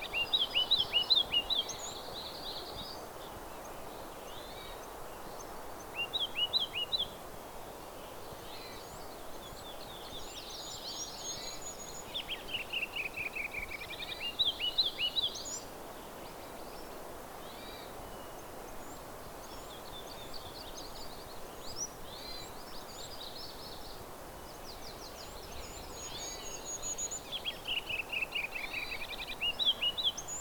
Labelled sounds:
Ruby-crowned Kinglet (Corthylio calendula)
- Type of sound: song